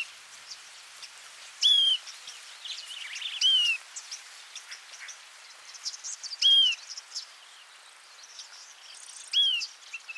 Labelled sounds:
Levaillant's Cisticola (Cisticola tinniens)